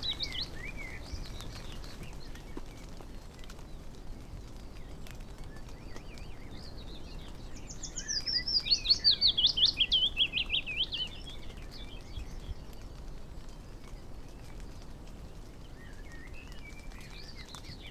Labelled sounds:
Willow Warbler (Phylloscopus trochilus)
- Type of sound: song